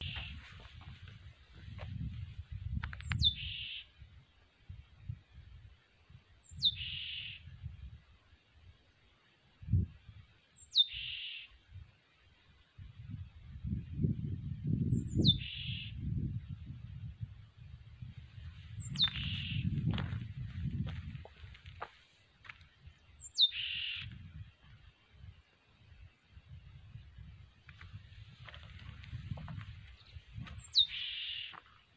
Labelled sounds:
Acacia Tit (Melaniparus thruppi)
- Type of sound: call
- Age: adult
- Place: Road past Amboseli sopa lodge, Amboseli Np, Kenya
- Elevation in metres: 1300
- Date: 2022-05-14 10:36
- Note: in acacia scrub